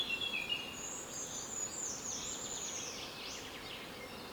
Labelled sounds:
Eurasian Treecreeper (Certhia familiaris)
- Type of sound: song
- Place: Nižná Kľaková, National Park Muránska planina, Slovakia
- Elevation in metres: 1267
- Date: 2015-07-04 04:00
- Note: no filtering, , cut from long term acoustic monitoring olympus DM550